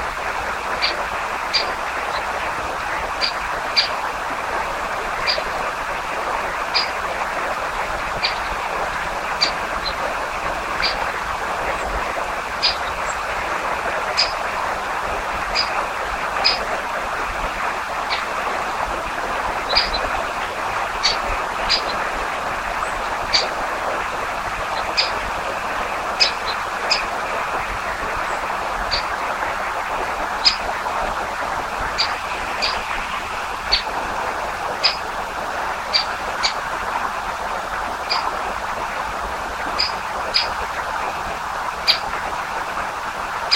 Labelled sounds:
Great Spotted Woodpecker (Dendrocopos major)
- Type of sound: call